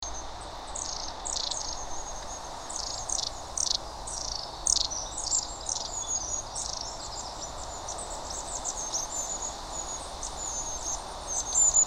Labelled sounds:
Long-tailed Tit (Aegithalos caudatus)
- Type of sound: call
- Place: Danderyd Municipality, Stockholm County, Sweden
- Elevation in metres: 20
- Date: 2022-09-17 08:05
- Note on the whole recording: A flock of ca 10-15 Long-tailed tits. Some noise reduction applied to dampen traffic noise